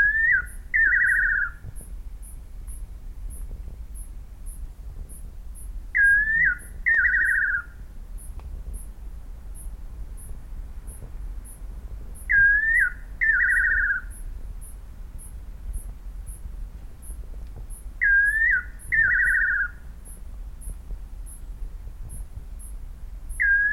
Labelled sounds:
Black-shouldered Nightjar (Caprimulgus nigriscapularis)
- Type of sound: song